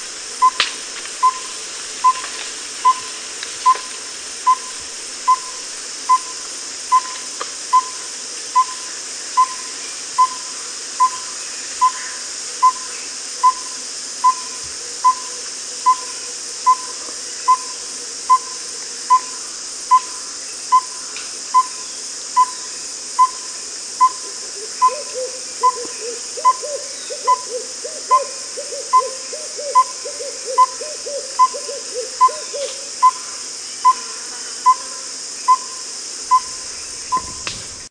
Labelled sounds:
Red-rumped Tinkerbird (Pogoniulus atroflavus)
- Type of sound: song